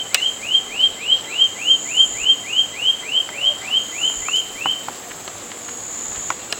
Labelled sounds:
Grey-chested Greenlet (Hylophilus semicinereus)
- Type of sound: song
- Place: Pousada Rio Trombetas, Brazil
- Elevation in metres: 80
- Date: 2018-08-23 09:30
- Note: bird not sighted, but often heard. Jeremy Minns tanks ID